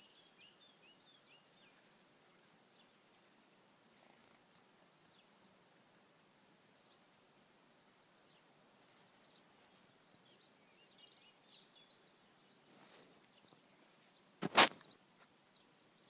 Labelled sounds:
Cirl Bunting (Emberiza cirlus)